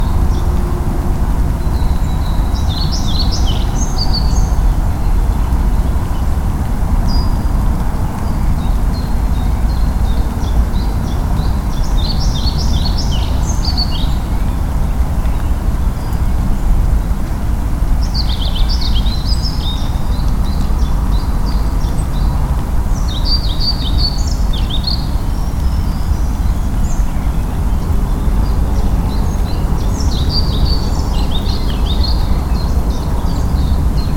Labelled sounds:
European Pied Flycatcher (Ficedula hypoleuca)
- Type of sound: song
- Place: Dziki Park Angielski na Gocławiu (near Warszawa), Warszawa, Mazowieckie, Poland
- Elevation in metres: 80
- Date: 2021-05-16 05:00